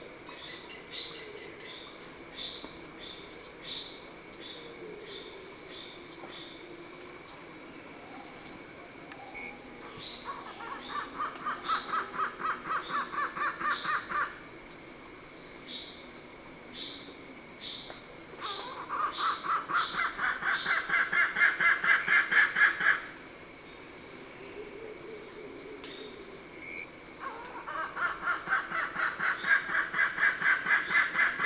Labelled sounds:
Invisible Rail (Habroptila wallacii)
- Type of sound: song